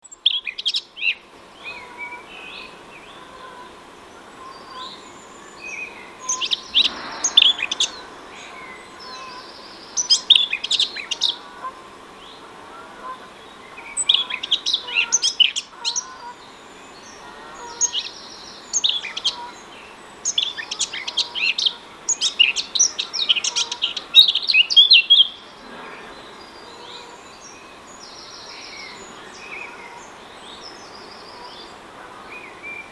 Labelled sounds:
Eurasian Blackcap (Sylvia atricapilla)
- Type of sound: song
- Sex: male
- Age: adult
- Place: Oldington, Kidderminster, Worcestershire, England, United Kingdom
- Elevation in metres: 40
- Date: 2021-04-02 07:00
- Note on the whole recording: none modified or filtered bird singing from Blackthorn along canal. sex was determined by black cap